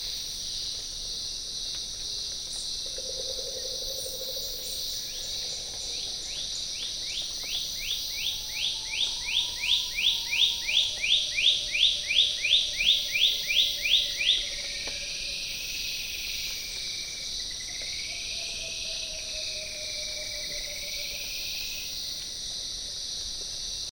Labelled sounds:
Rufous Paradise Flycatcher (Terpsiphone cinnamomea)
- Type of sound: song